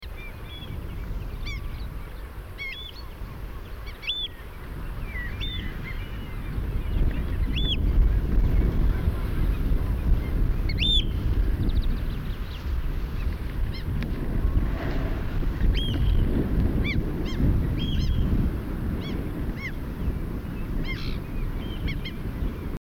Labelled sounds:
Eurasian Oystercatcher (Haematopus ostralegus)
- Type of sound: Call
- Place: Fågelsundet, Uppland, Sweden
- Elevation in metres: 0
- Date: 1992-05-03 10:30